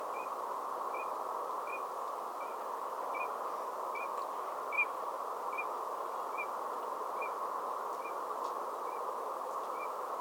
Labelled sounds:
Eurasian Teal (Anas crecca)
- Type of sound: nocturnal flight call
- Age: adult
- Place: Ireland (near Upper Rathduff), Cork, County Cork, Ireland
- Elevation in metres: 160
- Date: 2021-02-02 19:00